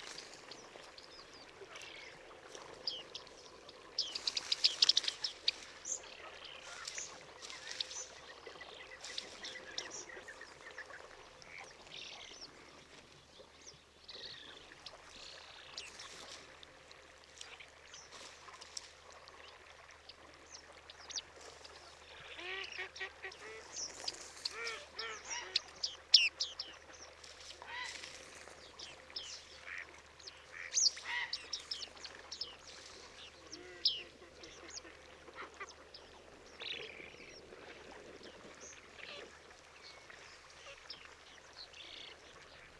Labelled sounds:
Bearded Reedling (Panurus biarmicus)
- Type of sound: call